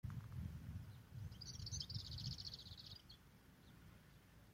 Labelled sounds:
Marmora's Warbler (Curruca sarda)
- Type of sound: song
- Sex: male
- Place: Foce del fiume Entella, Chiavari-Lavagna (GE), Italy
- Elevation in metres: 0
- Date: 2019-04-22 09:30
- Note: Irregular migrant in Liguria